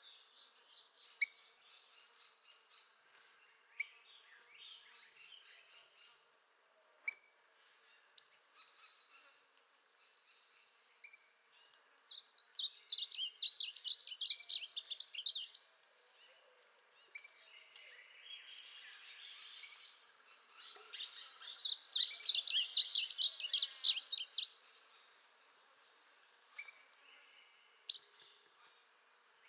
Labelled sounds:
Yellow Grosbeak (Pheucticus chrysopeplus)